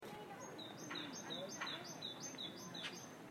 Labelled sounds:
Great Tit (Parus major)
- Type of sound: call
- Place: Kentrikos Tomeas Athinon (near Athina), Attica, Decentralized Administration of Attica, Greece
- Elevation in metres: 150
- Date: 2019-02-20 12:30
- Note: A bird calling from gardens